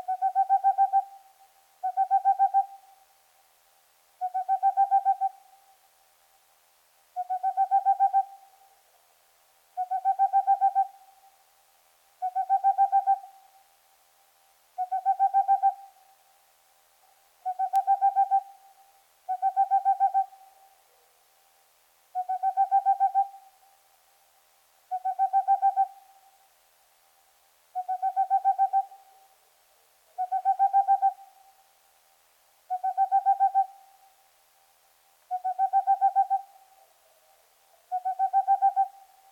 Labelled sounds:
Boreal Owl (Aegolius funereus)
- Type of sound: song